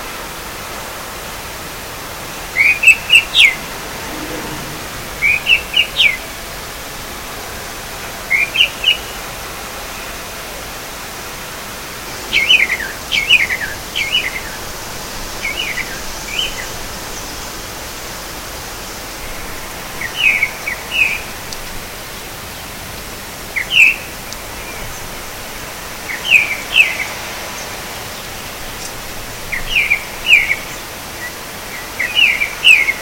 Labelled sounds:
Tropical Mockingbird (Mimus gilvus)
- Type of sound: song